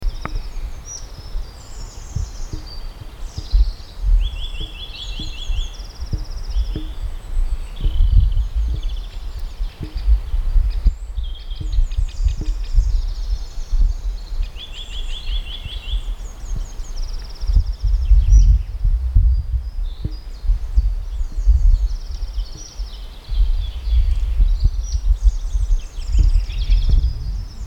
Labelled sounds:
Collared Flycatcher (Ficedula albicollis)
- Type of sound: call
- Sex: male
- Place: Pietrapertosa, Provincia di Potenza, Basilicata, Italy
- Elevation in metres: 1
- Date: 2016-04-17 11:30